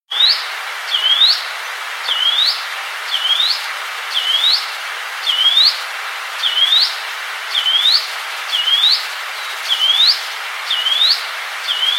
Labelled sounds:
Hutton's Vireo (Vireo huttoni)
- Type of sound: song
- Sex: male
- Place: Granite Basin Lake, Prescott National Forest, Yavapai County, Arizona, United States
- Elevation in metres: 1700
- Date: 2015-05-18 09:00